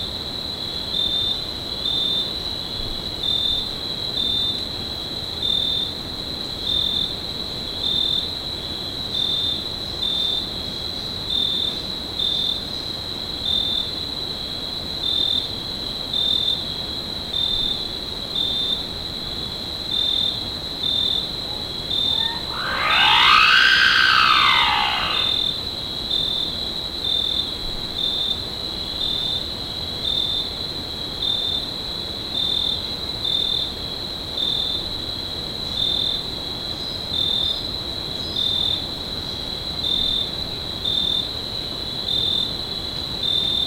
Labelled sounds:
Wattled Guan (Aburria aburri)
- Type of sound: song